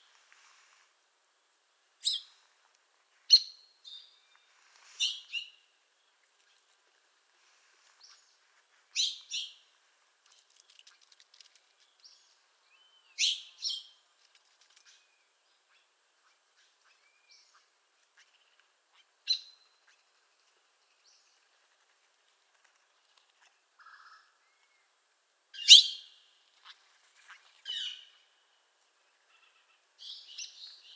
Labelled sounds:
Mexican Jay (Aphelocoma wollweberi)
- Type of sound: call